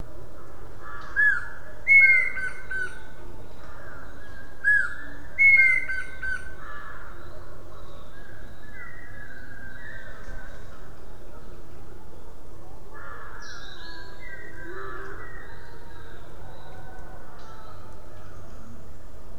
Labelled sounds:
Palani Laughingthrush (Montecincla fairbanki)
- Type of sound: call
- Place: Kodaikanal, Dindigul, Tamil Nadu, India
- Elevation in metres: 2100
- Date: 2018-12-08 06:10